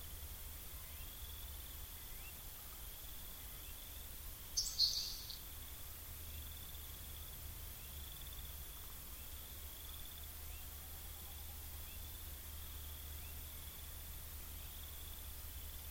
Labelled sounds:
Nelson's Sparrow (Ammospiza nelsoni)
- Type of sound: song